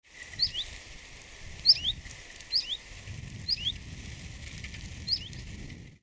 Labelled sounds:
Common Chiffchaff (Phylloscopus collybita)
- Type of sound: call
- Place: Schellerwade, Zwolle, Overijssel, Netherlands
- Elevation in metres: 0
- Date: 2017-04-11 17:15